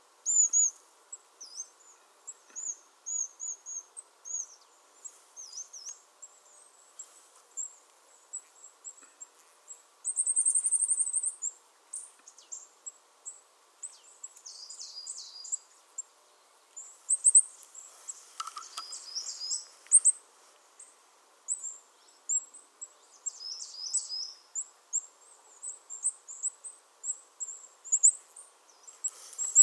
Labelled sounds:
Coal Tit (Periparus ater)
- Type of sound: alarm call, call
- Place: Forest of Fontainebleau (near Arbonne-la-Forêt), Seine-et-Marne, Île-de-France, France
- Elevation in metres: 80
- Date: 2021-09-26 11:30